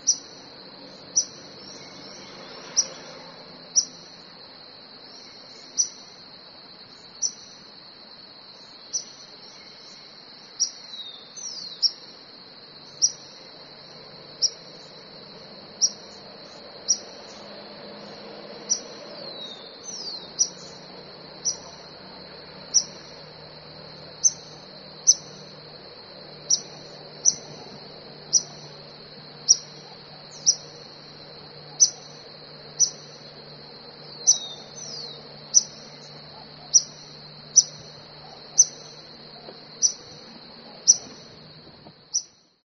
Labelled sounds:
Black Phoebe (Sayornis nigricans)
- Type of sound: song